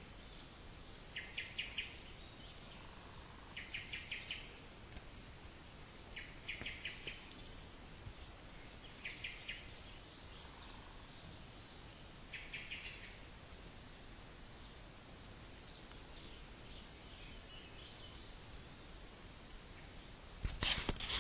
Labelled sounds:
Hermit Thrush (Catharus guttatus)
- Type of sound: call